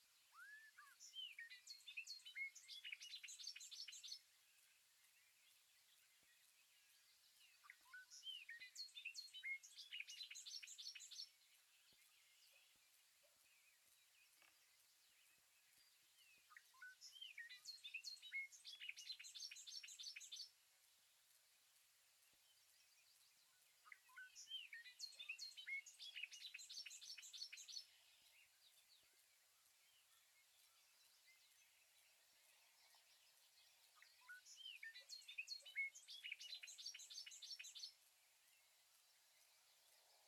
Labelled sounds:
Bobolink (Dolichonyx oryzivorus)
- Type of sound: song